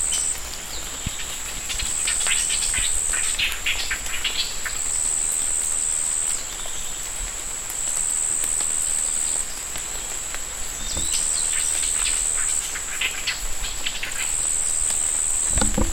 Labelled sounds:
Stripe-backed Wren (Campylorhynchus nuchalis)
- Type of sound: song
- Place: Santuario de fauna y flora los Colorados, San Juán Nepomuceno, Bolívar, Colombia
- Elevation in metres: 260
- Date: 2017-08-06 06:30
- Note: same small familiar group as XC382480